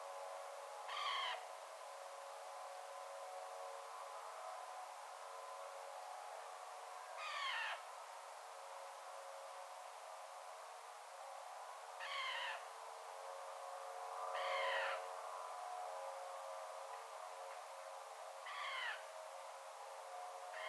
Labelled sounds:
Eurasian Jay (Garrulus glandarius)
- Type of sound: call
- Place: Stadtwald Augsburg, WEST OF LANGES GERÄUMT, Germany
- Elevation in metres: 500
- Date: 2015-08-12 11:00
- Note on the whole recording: in mixed forest -- sound was trapped --same birds as XC270121 - XC270118 - XC269952 - XC270116 - XC267292 hear here the call: 0:00, 0:34